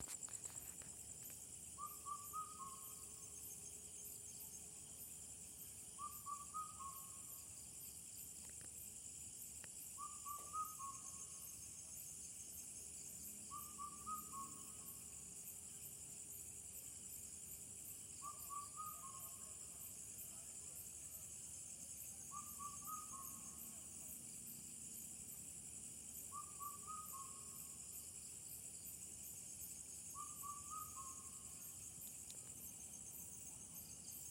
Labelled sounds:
Indian Cuckoo (Cuculus micropterus)
- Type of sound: song
- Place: Kunnam, Mavelikara, Alappuzha, India
- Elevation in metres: 10
- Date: 2016-03-03 08:00
- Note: Bird was sitting on top of a tall tree beside Achankovil river and singing continuously